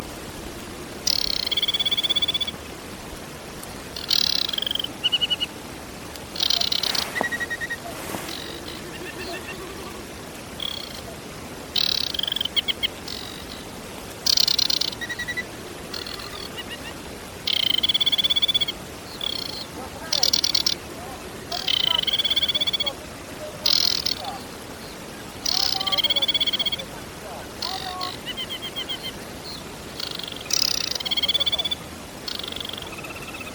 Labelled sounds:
Aquatic Warbler (Acrocephalus paludicola)
- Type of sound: song
- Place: Biebrza Marshes, Poland
- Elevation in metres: 80
- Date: 2007-05-18